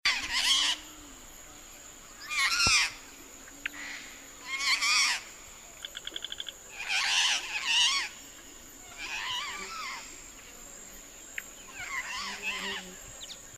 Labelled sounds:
Purple-bellied Lory (Lorius hypoinochrous)
- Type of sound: flight call
- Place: Kilu Ridge, Kimbe Bay, New Britain, Papua New Guinea
- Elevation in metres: 200
- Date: 2009-07-18 16:50